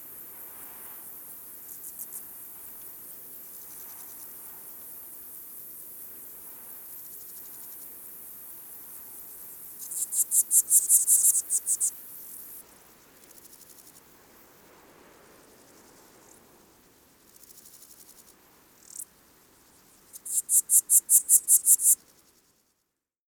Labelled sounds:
Mieg's Saddle Bush-cricket (Neocallicrania miegii)
- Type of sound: calling song